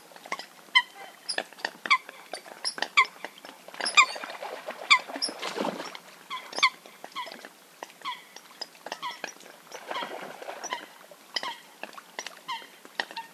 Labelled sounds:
Eurasian Coot (Fulica atra)
- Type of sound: call